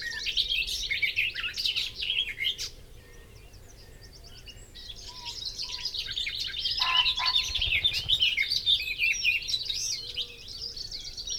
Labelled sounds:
Garden Warbler (Sylvia borin)
- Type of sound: song